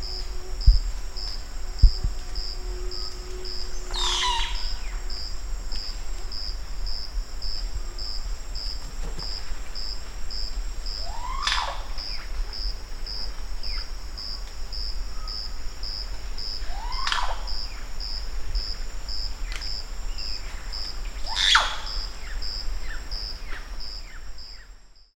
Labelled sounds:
Casqued Oropendola (Cacicus oseryi)
- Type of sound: song